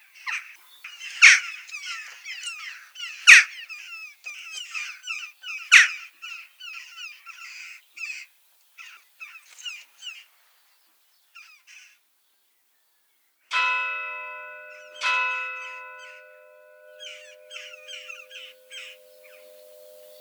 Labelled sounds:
Western Jackdaw (Coloeus monedula)